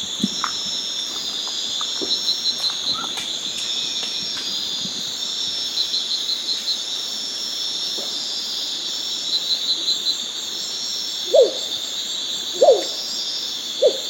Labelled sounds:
Mottled Owl (Strix virgata)
- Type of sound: song